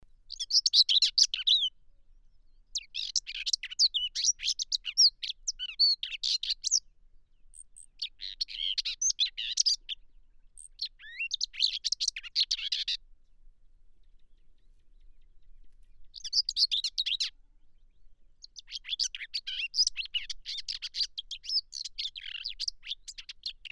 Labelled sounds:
Common Whitethroat (Curruca communis)
- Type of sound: song
- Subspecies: rubicola
- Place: Shar, Kazakhstan
- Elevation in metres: 500
- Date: 2011-05-21 04:24
- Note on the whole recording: part 1